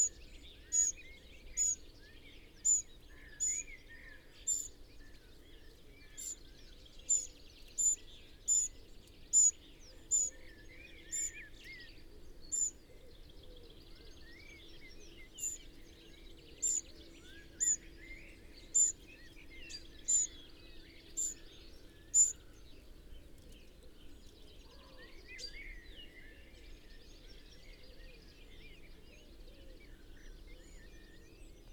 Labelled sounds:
Eurasian Wren (Troglodytes troglodytes)
- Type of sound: call